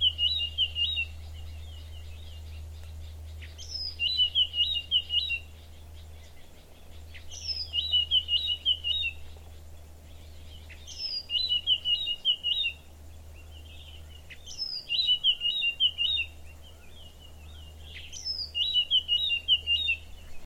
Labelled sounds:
White-browed Scrub Robin (Cercotrichas leucophrys)
- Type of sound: song